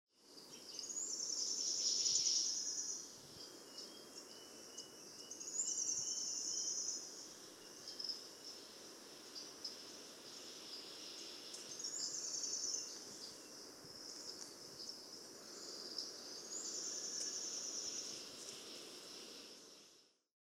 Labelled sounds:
Usambara Double-collared Sunbird (Cinnyris usambaricus)
- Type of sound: song
- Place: Magamba forest reserve, Tanga, Tanzania
- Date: 2019-11-02 08:00